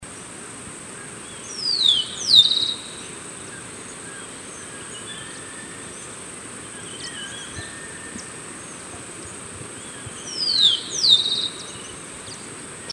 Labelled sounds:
Rufous-collared Sparrow (Zonotrichia capensis)
- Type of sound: song
- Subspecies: costaricensis
- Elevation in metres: 2100
- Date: 1990-11-29